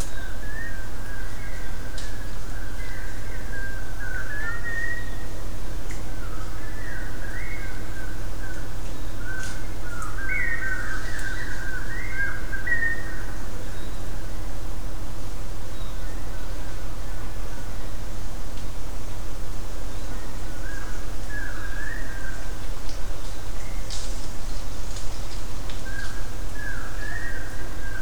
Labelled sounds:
Palani Laughingthrush (Montecincla fairbanki)
- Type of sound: song